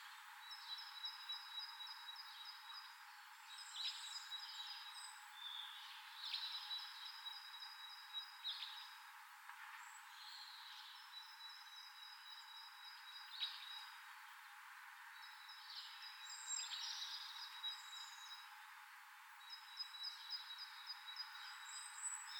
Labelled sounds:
Great Tit (Parus major)
- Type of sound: call